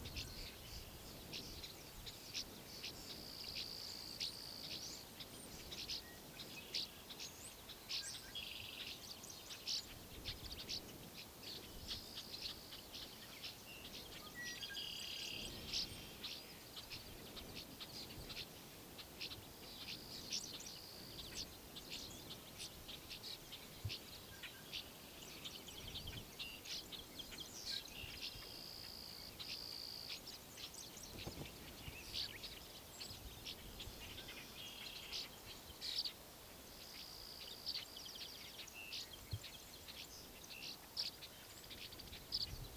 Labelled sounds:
Northern Rough-winged Swallow (Stelgidopteryx serripennis)